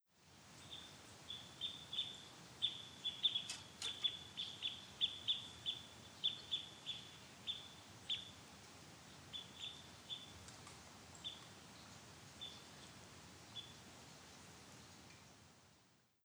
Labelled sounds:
Parrot Crossbill (Loxia pytyopsittacus)
- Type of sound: flight call
- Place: Kåddis, Umeå, Västerbottens län, Sweden
- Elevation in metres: 60
- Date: 2022-07-24 15:00